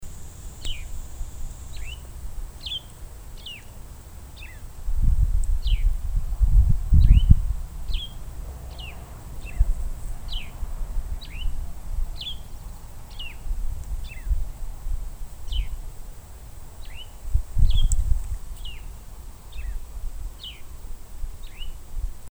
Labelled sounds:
Grey Vireo (Vireo vicinior)
- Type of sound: song
- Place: Mt. Ord, Maricopa County, Arizona, United States
- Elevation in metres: 1400
- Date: 2018-04-09 10:00
- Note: Gray vireo singing in appropriate breeding habitat, some background highway noise